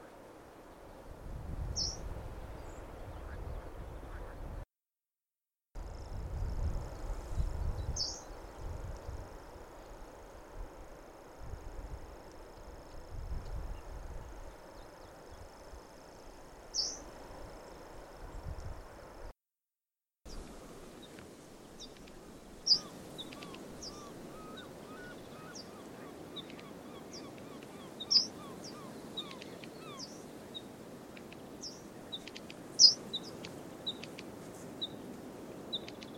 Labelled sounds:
Bluethroat (Luscinia svecica)
- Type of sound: begging call
- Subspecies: cyanecula
- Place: Heemskerk, Heemskerk, Noord-Holland, Netherlands
- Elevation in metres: 20
- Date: 2014-06-29 06:30